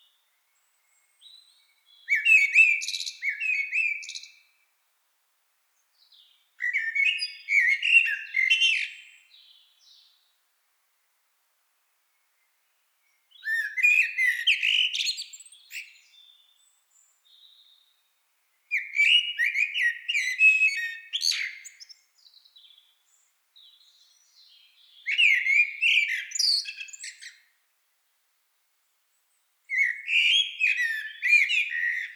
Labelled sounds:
Common Blackbird (Turdus merula)
- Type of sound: dawn song